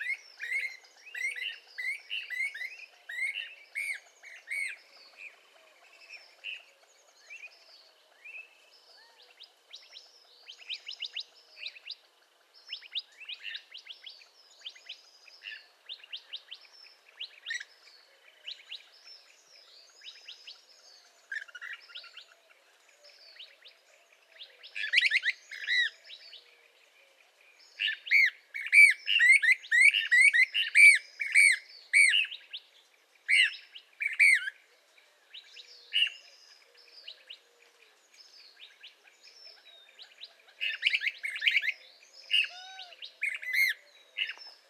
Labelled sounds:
Brown-crested Flycatcher (Myiarchus tyrannulus)